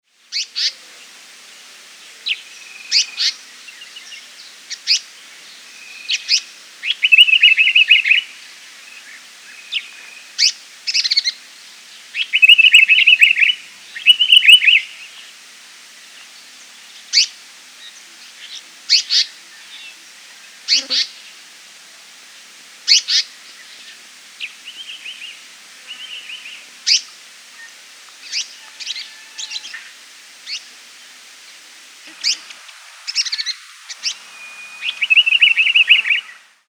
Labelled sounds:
African Paradise Flycatcher (Terpsiphone viridis)
- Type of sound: call, song
- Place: Bushwillow Estate, Vaalkop Dam Nature Reserve, near Beestekraal, North West, South Africa
- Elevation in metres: 1000
- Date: 2015-12-24 11:00
- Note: A variety of calls and song-elements from a male